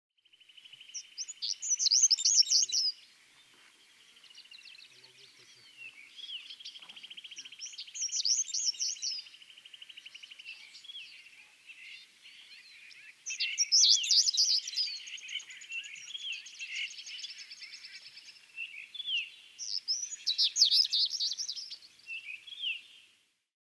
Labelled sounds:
Foxy Lark (Calendulauda alopex)
- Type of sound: song
- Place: Engikaret Lark plains woodland edge, Arusha, Tanzania
- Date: 2019-10-30 11:30